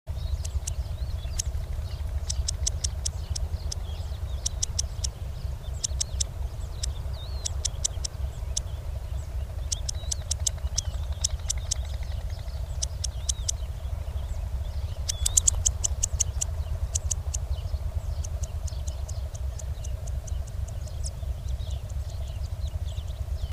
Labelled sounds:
Zitting Cisticola (Cisticola juncidis)
- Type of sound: call
- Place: sidi moussa-oualidia, el jadida, marruecos, Morocco
- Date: 2017-06-19